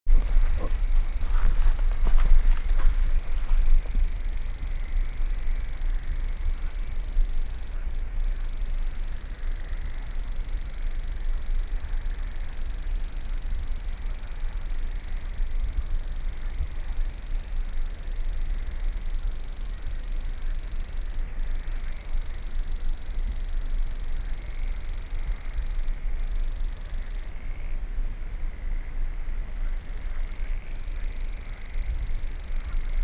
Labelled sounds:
Common Grasshopper Warbler (Locustella naevia)
- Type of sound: song
- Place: Gmina Dzierzgowo (near Brzozowo-Czary), mławski, mazowieckie, Poland
- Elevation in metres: 140
- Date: 2018-05-30 00:00